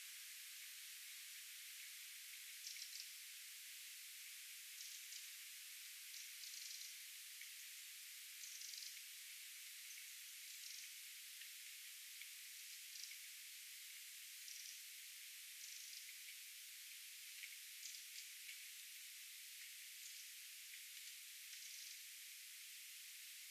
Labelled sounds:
Eurasian Wren (Troglodytes troglodytes)
- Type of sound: call